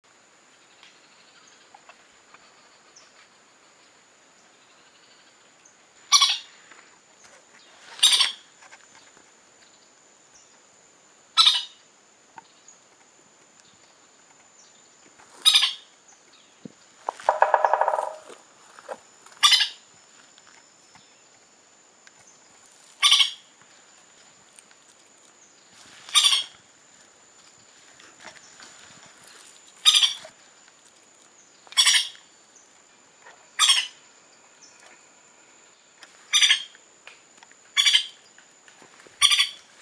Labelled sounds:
Crimson-crested Woodpecker (Campephilus melanoleucos)
- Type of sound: drumming, song
- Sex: female
- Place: Santa Rita do Novo Destino, Goiás, Chácara Jayrson, Brazil
- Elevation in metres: 500
- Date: 2018-06-30 10:45